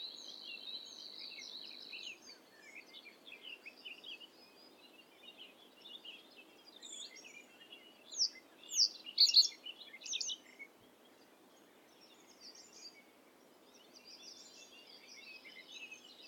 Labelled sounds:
Common Reed Bunting (Emberiza schoeniclus)
- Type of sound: begging call